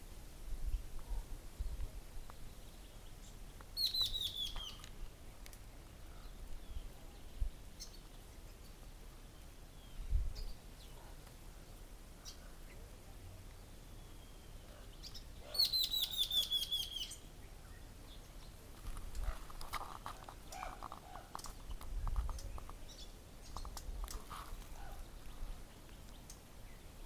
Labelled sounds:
Spectacled Weaver (Ploceus ocularis)
- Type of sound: song